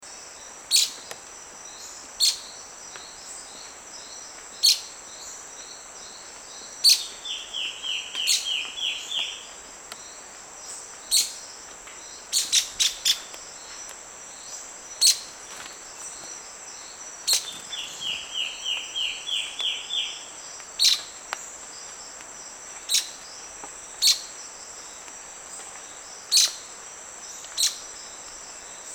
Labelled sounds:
Stub-tailed Antbird (Sipia berlepschi)
- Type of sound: call, song
- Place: Buenaventura, Valle del Cauca, Colombia
- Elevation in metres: 100
- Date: 2017-09-01 06:00
- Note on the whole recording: female calling, male singing in background